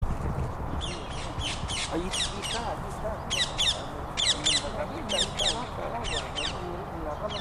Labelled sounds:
Rose-ringed Parakeet (Psittacula krameri)
- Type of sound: alarm call, flight call
- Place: parque del alamillo, sevilla, andalucía, Spain
- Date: 2014-10-25